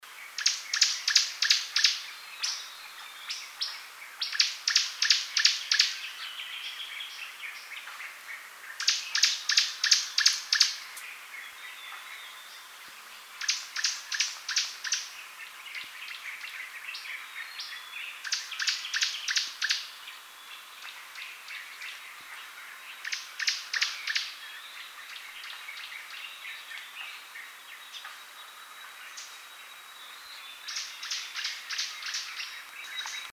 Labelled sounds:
Grey-backed Camaroptera (Camaroptera brevicaudata)
- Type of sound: song
- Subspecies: tincta
- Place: Zimmerman Plot, Kakamega Forest, Kenya
- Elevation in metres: 1600
- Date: 2018-11-24 14:12